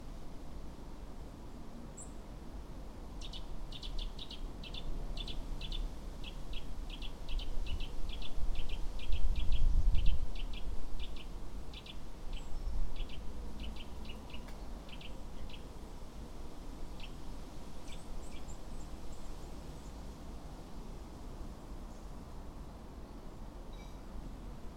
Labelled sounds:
Eurasian Nuthatch (Sitta europaea)
- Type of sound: call
- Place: Great Britain (near London), Greater London, England, United Kingdom
- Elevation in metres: 70
- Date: 2020-07-25 06:00